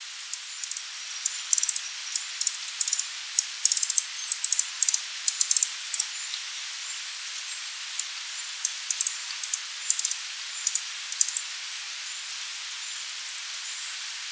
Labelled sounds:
Green-fronted Lancebill (Doryfera ludovicae)
- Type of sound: call
- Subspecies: ludovicae
- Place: Reserva Natural río Ñambí, Vereda el Barro, Altaquer, Barbacoas, Nariño., Colombia
- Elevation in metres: 1300
- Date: 2014-01-25 13:58
- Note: Distance: 10 m to mic. ID accurancy: 100%. Habitat: Dense understory of low montane rain forest. Code: NAMBI _1419. TASCAM DR 100 MKII with Sennheiser ME 66